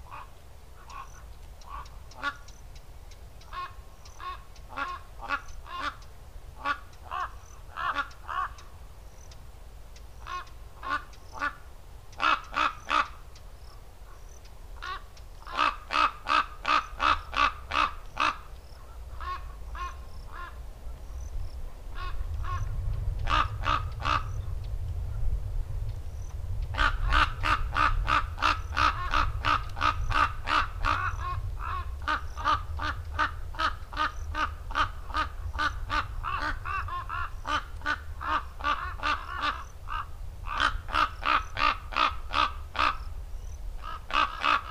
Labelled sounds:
Northern Raven (Corvus corax)